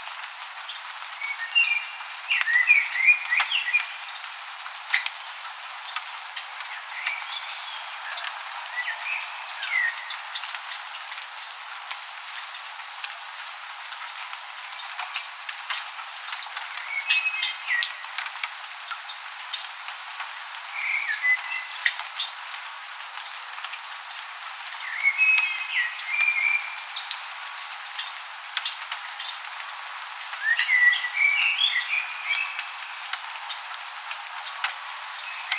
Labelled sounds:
Common Blackbird (Turdus merula)
- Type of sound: song